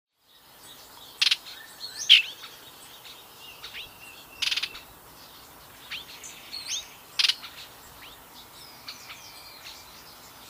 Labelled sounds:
Hooded Oriole (Icterus cucullatus)
- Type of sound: call
- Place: Monument Rd and nearby trails, Tijuana River Valley, San Diego, California, United States
- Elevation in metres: 10
- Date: 2019-06-27 06:33